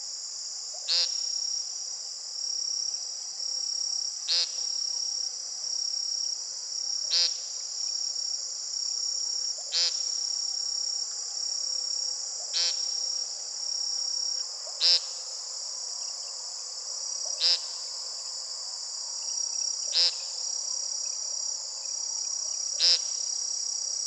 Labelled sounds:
American Woodcock (Scolopax minor)
- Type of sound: song